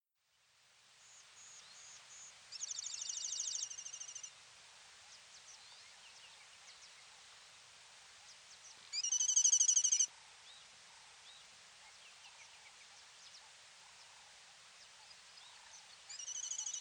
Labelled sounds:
Tinkling Cisticola (Cisticola rufilatus)
- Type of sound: song
- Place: Sandveld Nature Reserve, Hoopstad district, Free State, South Africa
- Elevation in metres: 1300
- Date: 1993-03-17 10:00
- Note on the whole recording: A pair of birds (same as in XC453063) singing with trilling phrases from small (2.5 metre tall) Camelthorn (Vachellia erioloba) trees in ecotone habitat, between Camelthorn woodland and open grassland with scattered thorn trees; semi-arid Kalahari Thornveld. Original recording analogue; converted to digital. Recording modified slightly, using high pass and low pass filtering, as well as slight amplification